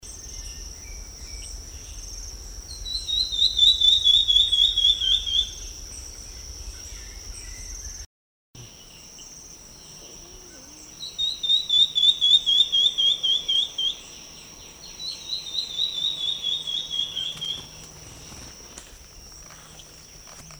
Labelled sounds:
Dusky Leaftosser (Sclerurus obscurior)
- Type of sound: song
- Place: Ubatuba, SP. Folha Seca, Brazil
- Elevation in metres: 10
- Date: 1997-12-13 08:40
- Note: humid forest - first cut spontaneous, second after playback